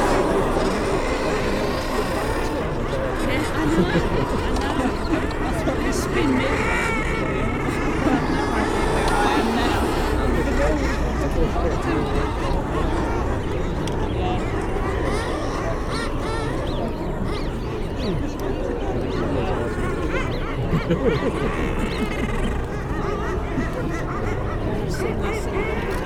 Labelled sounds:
Common Murre (Uria aalge)